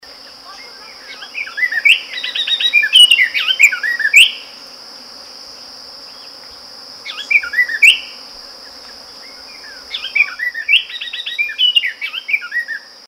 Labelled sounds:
Rwenzori Hill Babbler (Sylvia atriceps)
- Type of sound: song
- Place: Mount Oku, Bamenda Highlands, Cameroon
- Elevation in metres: 2500
- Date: 2012-04-05